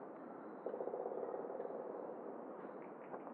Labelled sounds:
Lineated Woodpecker (Dryocopus lineatus)
- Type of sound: drumming
- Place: Achiote Road, Colón, Panama
- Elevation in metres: 110
- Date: 2014-01-19 12:00